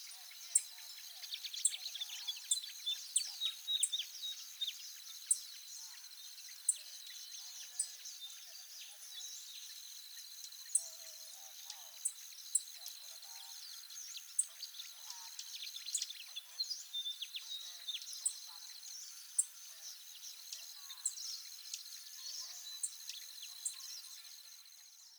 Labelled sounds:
Black-faced Bunting (Emberiza spodocephala)
- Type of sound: call